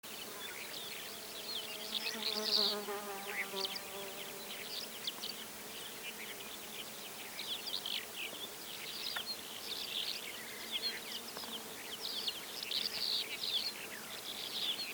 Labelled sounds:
Bimaculated Lark (Melanocorypha bimaculata)
- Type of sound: flight call, song
- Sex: male
- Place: Zhanakorgan District, Kyzylorda Province, Kazakhstan
- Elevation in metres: 360
- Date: 2014-05-03 06:00